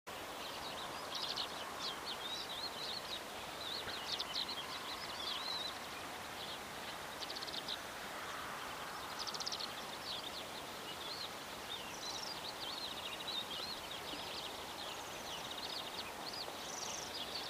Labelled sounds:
Greater Short-toed Lark (Calandrella brachydactyla)
- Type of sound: call
- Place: adriano, dos hermanas, sevilla, andalucía, Spain
- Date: 2015-06-25
- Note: El lugar alterna algunos pequeños pueblos y cortijos con olivares, barbechos, algunas acequias de riego con un poco de vegetación y algunos cultivos de alfalfa